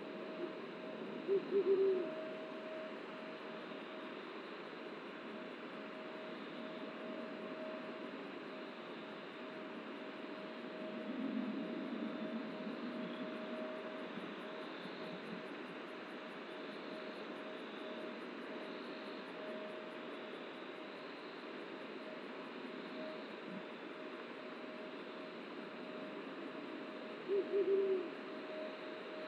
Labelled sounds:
Brown Wood Owl (Strix leptogrammica)
- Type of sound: song